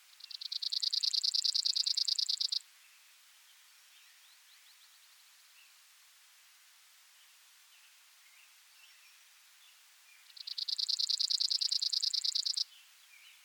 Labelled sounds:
Brewer's Sparrow (Spizella breweri)
- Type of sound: song